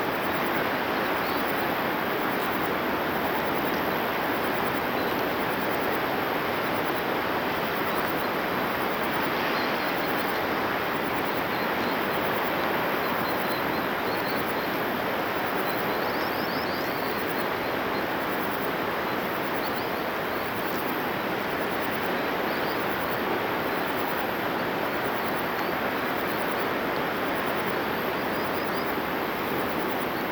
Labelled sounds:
Common Sandpiper (Actitis hypoleucos)